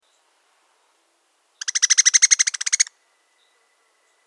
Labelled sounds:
Black-throated Tody-Tyrant (Hemitriccus granadensis)
- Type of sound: call
- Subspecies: pyrrhops
- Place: ACP Abra Patricia-Alto Nieva, San Martín, Peru
- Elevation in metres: 2200
- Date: 2010-01-04 07:40